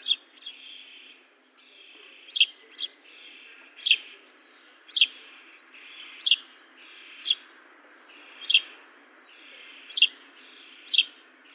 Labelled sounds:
House Sparrow (Passer domesticus)